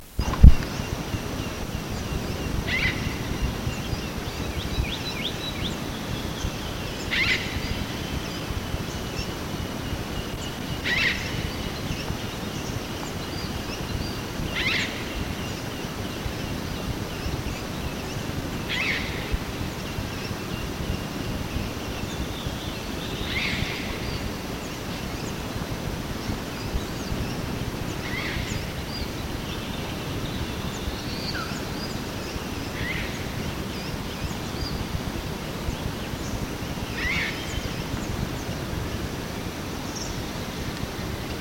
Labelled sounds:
Eclectus Parrot (Eclectus roratus)
- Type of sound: call
- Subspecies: vosmaeri
- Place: Bacan Island, Indonesia
- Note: Previously published on AVoCet as AV5082. Certainty: 100%. ID determined by: not specifically indicated; recordist normally sees birds recorded and indicates if any question. GPS: centroid; Googl Earth; PCR. Recorded November 1991